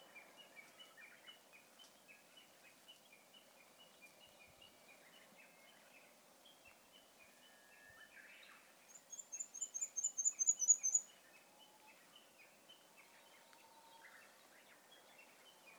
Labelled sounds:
Goldcrest (Regulus regulus)
- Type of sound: song